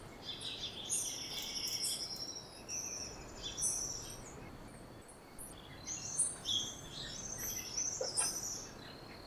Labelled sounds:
Tropical Kingbird (Tyrannus melancholicus)
- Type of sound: song
- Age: adult
- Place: São Sebastião, Praia da Juréia São Paulo-SP Brasil, Brazil
- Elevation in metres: 10
- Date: 2022-09-27 6:16
- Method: in the hand